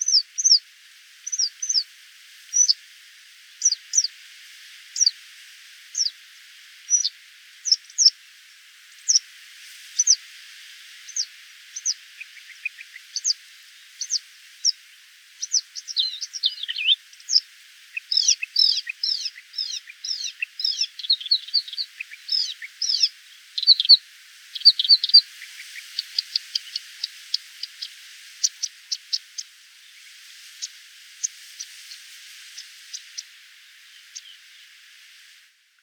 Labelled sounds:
Paddyfield Warbler (Acrocephalus agricola)